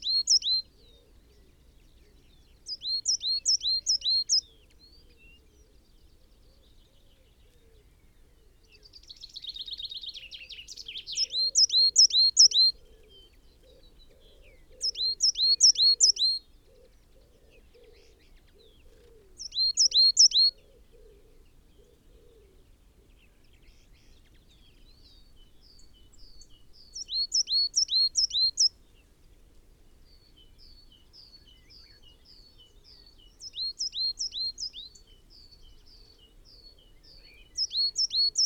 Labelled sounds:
Coal Tit (Periparus ater)